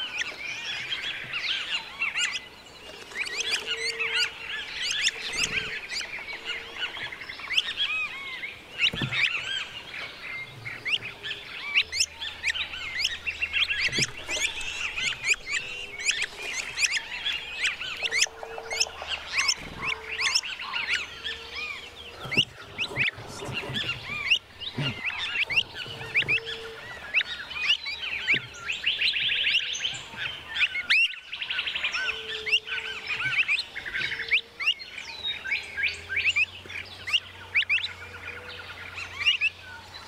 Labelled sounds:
Nutting's Flycatcher (Myiarchus nuttingi)